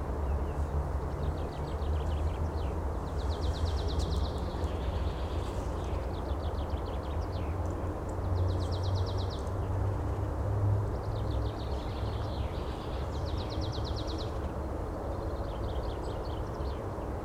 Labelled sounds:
Marsh Tit (Poecile palustris)
- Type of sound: song